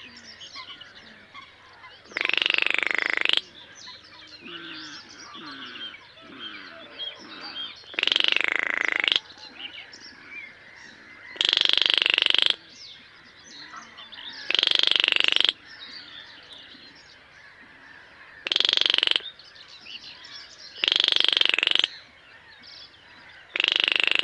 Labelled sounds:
Baillon's Crake (Zapornia pusilla)
- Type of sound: song